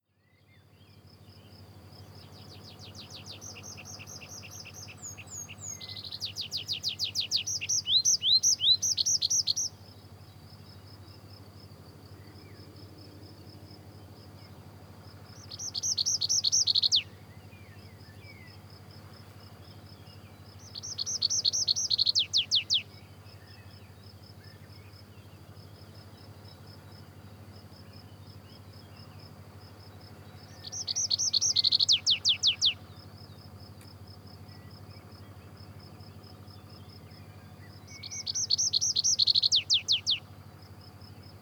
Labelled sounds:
Tree Pipit (Anthus trivialis)
- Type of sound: song
- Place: Naturpark Stromberg-Heuchelberg, Baden-Württemberg, Germany
- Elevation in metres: 360
- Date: 2020-04-27 11:40
- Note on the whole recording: Perched on treetop, occasionally in flight. High-pass filter 75 Hz 48 dB, 400 Hz 6 dB. Volume +10 dB. Equipment: Sony PCM D100